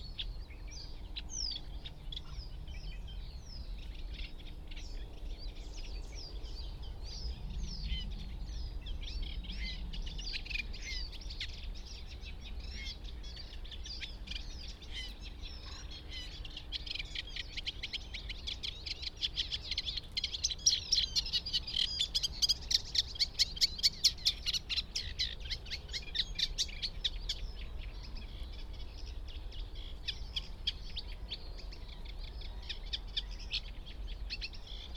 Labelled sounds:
Eurasian Reed Warbler (Acrocephalus scirpaceus)
- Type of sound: song